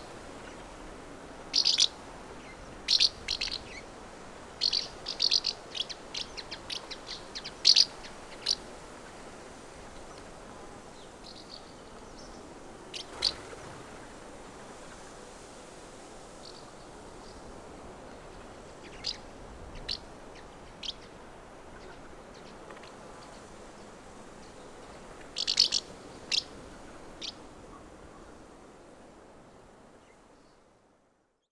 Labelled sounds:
Common House Martin (Delichon urbicum)